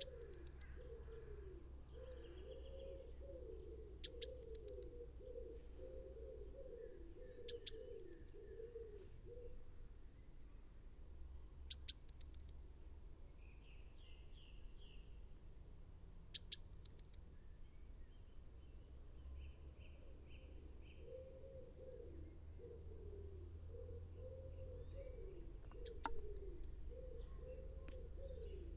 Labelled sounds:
Eurasian Blue Tit (Cyanistes caeruleus)
- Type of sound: song